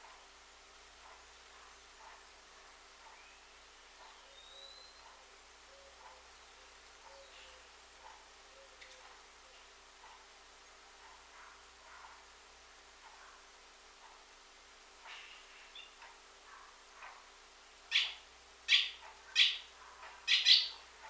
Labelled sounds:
Barn Swallow (Hirundo rustica)
- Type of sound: call, flight call, song
- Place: chiclana, cádiz, andalucía, Spain
- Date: 2017-02-27